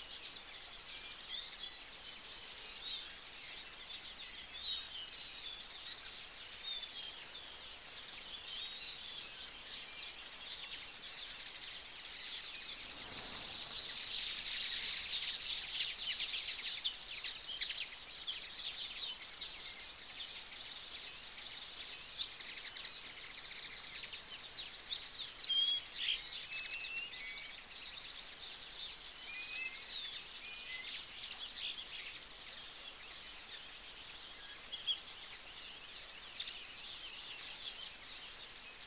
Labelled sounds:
Common Linnet (Linaria cannabina)